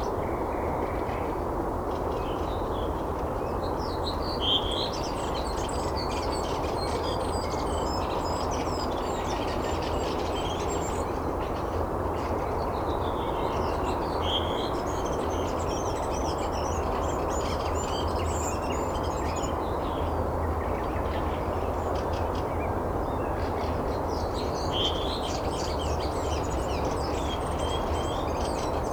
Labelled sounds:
Redwing (Turdus iliacus)
- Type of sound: song